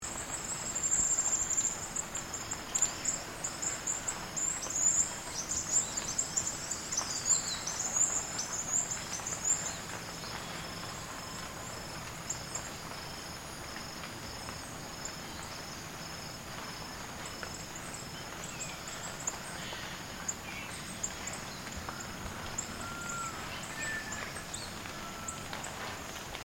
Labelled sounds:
Fiery Minivet (Pericrocotus igneus)
- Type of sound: call
- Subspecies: igneus
- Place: Sabah; Sepilok, Rainforest Discovery Centre (within 1km), Malaysia
- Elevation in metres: 30
- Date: 2009-11-01
- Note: Previously published on AVoCet as AV10529. Certainty: 100%. ID determined by: Seen calling. GPS: GPS. Habitat: Lowland Dipterocarp Forest. could be song